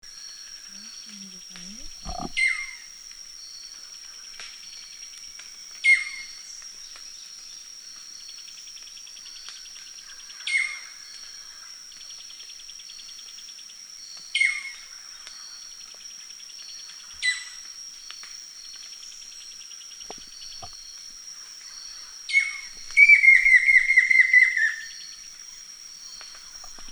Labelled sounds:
Buff-throated Woodcreeper (Xiphorhynchus guttatus)
- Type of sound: call, song
- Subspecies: guttatus
- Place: Taquara - Belmonte, Bahia, Brazil
- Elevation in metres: 220
- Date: 2012-05-10 07:30
- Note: FCF0970 - Fonoteca Casa da Floresta